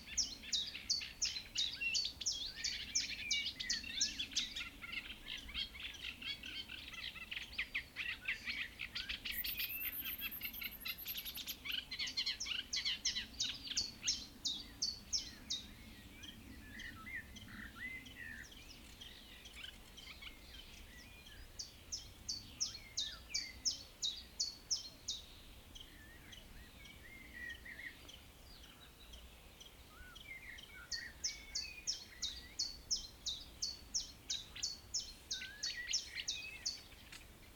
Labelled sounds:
Eurasian Reed Warbler (Acrocephalus scirpaceus)
- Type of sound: song